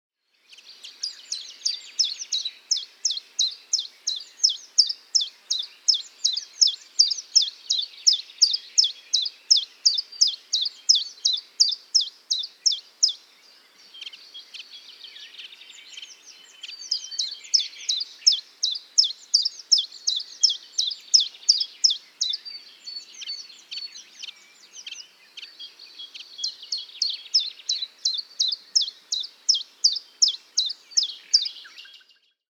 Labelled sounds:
Common Chiffchaff (Phylloscopus collybita)
- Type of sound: song
- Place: Fingringhoe Wick Nature Discovery Park, Essex, England, United Kingdom
- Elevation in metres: 20
- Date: 2022-05-06 09:30